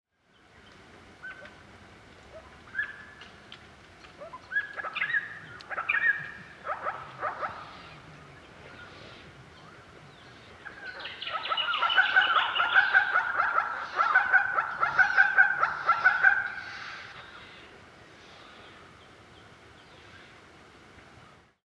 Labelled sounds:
Grey-crowned Babbler (Pomatostomus temporalis)
- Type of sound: call, song
- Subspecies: temporalis
- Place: The Pilliga, New South Wales, Australia
- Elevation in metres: 320
- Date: 2020-06-28 16:30